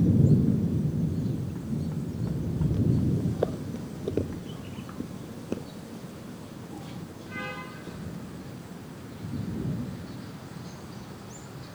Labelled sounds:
Red-eyed Dove (Streptopelia semitorquata)
- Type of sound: song